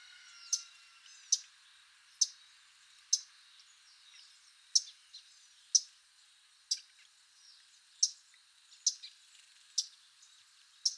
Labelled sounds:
MacGillivray's Warbler (Geothlypis tolmiei)
- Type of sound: call